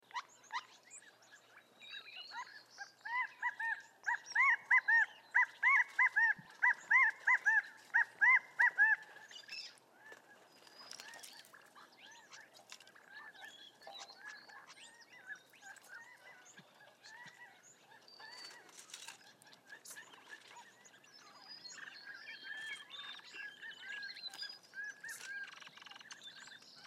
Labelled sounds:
Gambel's Quail (Callipepla gambelii)
- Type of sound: call, song
- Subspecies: fulvipectus
- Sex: male, uncertain
- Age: adult
- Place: Portal, Arizona, United States
- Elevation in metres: 1400
- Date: 2020-12-27 09:33
- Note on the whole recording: one good, long 'Chicago' at the start, then others in the background; subspecies slightly on the nominate side of fulvipectus (Phillips et al.)